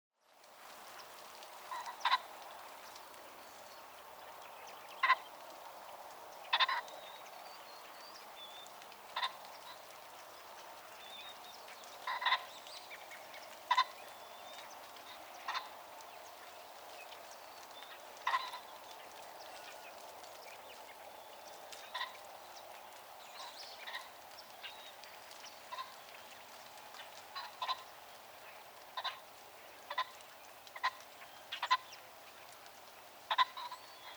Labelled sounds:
Common Pheasant (Phasianus colchicus)
- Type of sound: call, flight call
- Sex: male
- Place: Blue Mounds State Park (near Luverne), Rock County, Minnesota, United States
- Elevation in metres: 460
- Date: 2014-10-11 09:28
- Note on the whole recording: a male flew down hillside during rapid calls; several calling but only brief look at flying male; weedy, grassy area